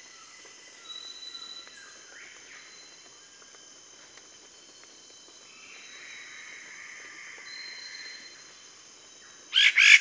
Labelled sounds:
Standardwing (Semioptera wallacii)
- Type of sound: song